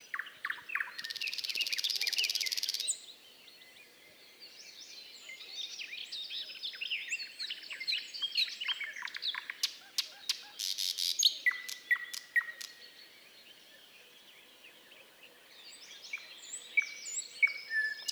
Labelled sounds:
Thrush Nightingale (Luscinia luscinia)
- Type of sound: song
- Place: Erja, Haapsalu City, Lääne County, Estonia
- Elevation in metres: 10
- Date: 2023-05-22 06:49